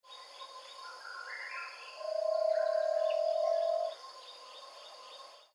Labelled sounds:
Yellow-spotted Barbet (Buccanodon duchaillui)
- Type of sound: song
- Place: Buhoma, Bwindi Impenetrable Forest, Uganda
- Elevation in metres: 1500
- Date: 2015-03-01 09:57